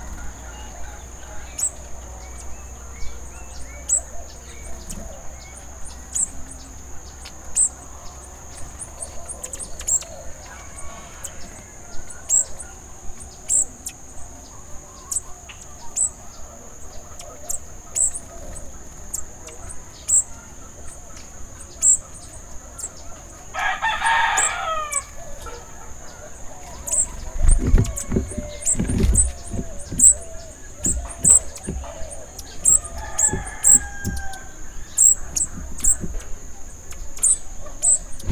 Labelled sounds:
Bananaquit (Coereba flaveola)
- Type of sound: call